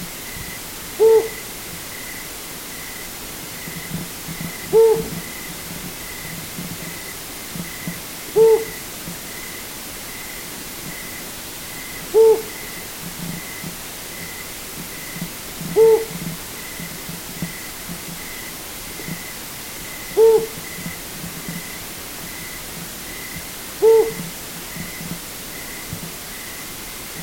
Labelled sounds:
Flammulated Owl (Psiloscops flammeolus)
- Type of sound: call